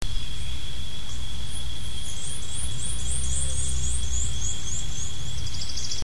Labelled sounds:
Moustached Brushfinch (Atlapetes albofrenatus)
- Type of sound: call
- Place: Agua de la Virgen, Ocaña, Dpto Norte de Santander, Colombia
- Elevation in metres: 1500
- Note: This is part of a recording. I recently uploaded the full recording, which includes other calls at the start, as XC203108